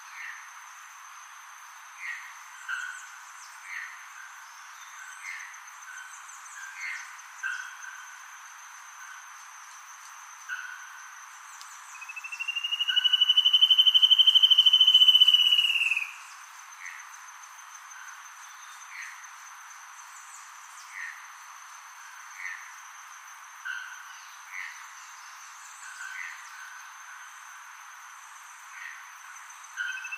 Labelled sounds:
Spot-backed Antshrike (Hypoedaleus guttatus)
- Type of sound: song